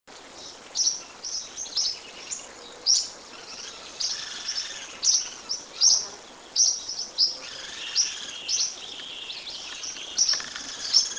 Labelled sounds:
Apical Flycatcher (Myiarchus apicalis)
- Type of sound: song
- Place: desierto de la Tatacoa_Huila, Colombia
- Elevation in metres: 400
- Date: 2011-05-12 08:00